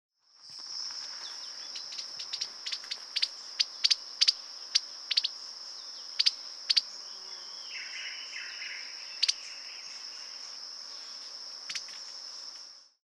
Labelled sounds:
African Firefinch (Lagonosticta rubricata)
- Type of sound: call
- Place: Kabompo gorge, North-Western province, Zambia
- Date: 2019-09-16 18:00